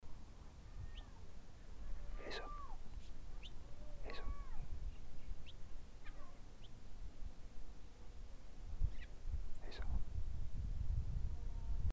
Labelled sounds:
Citron-headed Yellow Finch (Sicalis luteocephala)
- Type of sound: call
- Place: Rio Seco, Yavi, Jujuy, Argentina
- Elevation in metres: 3500
- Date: 2012-02-14 15:00